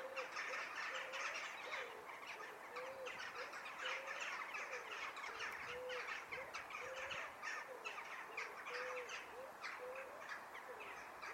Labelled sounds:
Western Jackdaw (Coloeus monedula)